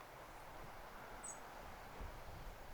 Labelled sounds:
European Robin (Erithacus rubecula)
- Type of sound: call
- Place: Estany de Pujol - PN L'Albufera de Valencia, Valencia, Comunidad Valenciana, Spain
- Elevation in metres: 0
- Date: 2020-12-05 09:57
- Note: Pine forest beside the lake